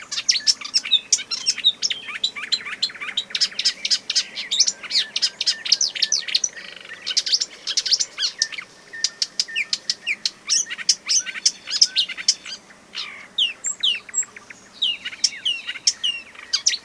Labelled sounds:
Marsh Warbler (Acrocephalus palustris)
- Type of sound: song